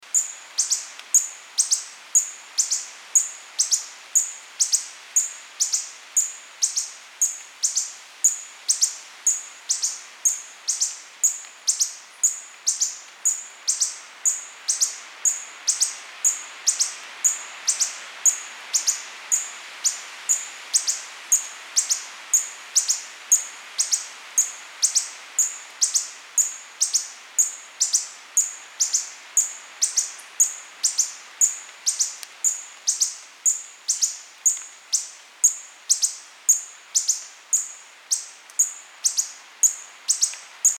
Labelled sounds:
Coppery-headed Emerald (Microchera cupreiceps)
- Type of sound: call
- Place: Monteverde Cloudforest Reserve, Puntarenas, Costa Rica
- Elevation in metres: 1700
- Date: 2016-11-23 05:38